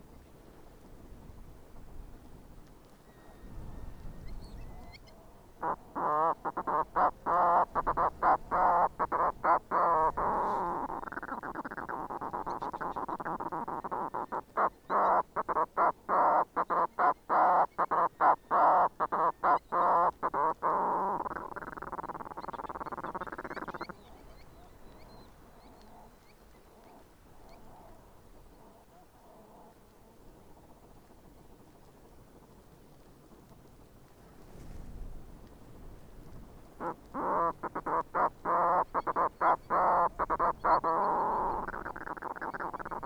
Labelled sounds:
Slender-billed Prion (Pachyptila belcheri)
- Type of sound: song
- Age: adult
- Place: Mayes island, France
- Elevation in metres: 20
- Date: 2021-11-24 00:00